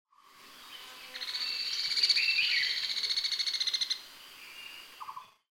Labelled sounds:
Grey-capped Pygmy Woodpecker (Yungipicus canicapillus)
- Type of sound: call
- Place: Mohan area, Corbett NP buffer zone, Uttarakhand, India
- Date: 2019-04-10 18:00